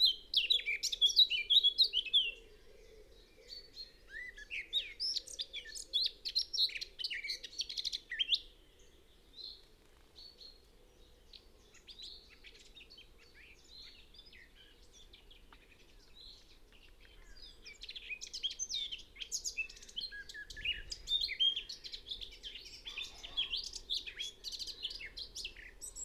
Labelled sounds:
Eurasian Blackcap (Sylvia atricapilla)
- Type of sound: song